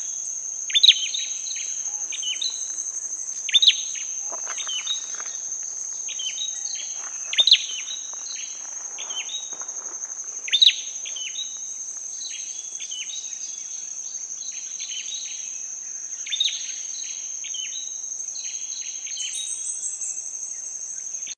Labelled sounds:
Ashy Tailorbird (Orthotomus ruficeps)
- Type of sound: song